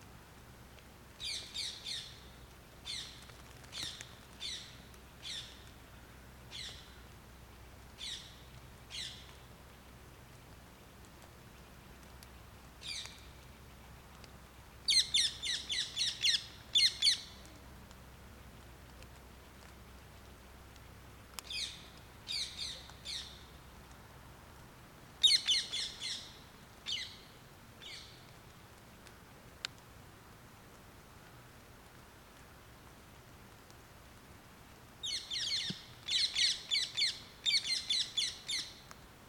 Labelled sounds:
Rose-ringed Parakeet (Psittacula krameri)